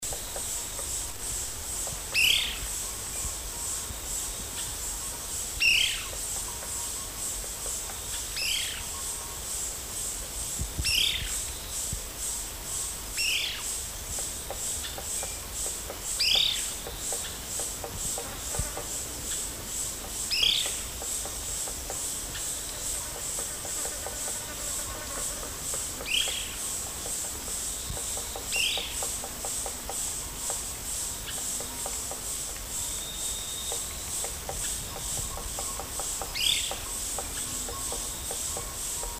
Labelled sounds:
Scaled Woodcreeper (Lepidocolaptes squamatus)
- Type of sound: song
- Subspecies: wagleri
- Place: São Desiderio, west Bahia, Brazil
- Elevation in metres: 560
- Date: 2007-04-13 08:20